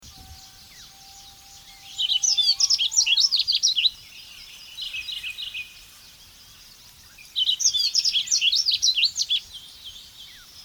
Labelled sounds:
Yellow-throated Bunting (Emberiza elegans)
- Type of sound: song
- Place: Lingshan, Mentougou, Beijing Shi, China
- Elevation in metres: 1600
- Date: 2023-06-18 07:30